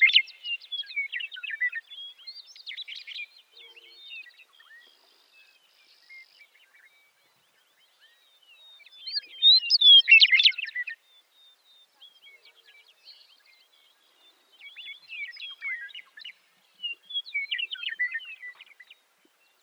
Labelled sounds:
Western Meadowlark (Sturnella neglecta)